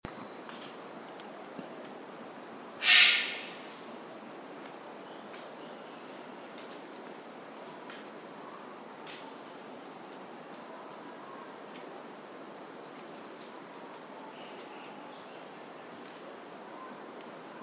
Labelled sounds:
Western Parotia (Parotia sefilata)
- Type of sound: call
- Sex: male
- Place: Arfak Mountain Trek, near Mokwan Village, Irian Jaya Barat, Papua, Indonesia
- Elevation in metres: 1500
- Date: 2013-08-04 15:39